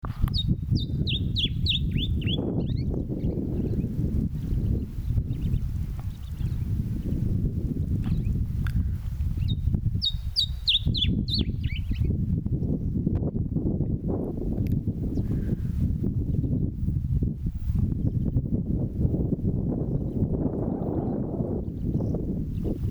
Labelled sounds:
Cape Bunting (Emberiza capensis)
- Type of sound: call, song
- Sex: male
- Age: adult
- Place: Philippolis rd site 3, Philippolis, Free State, South Africa
- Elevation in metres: 1500
- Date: 2021-12-20 12:30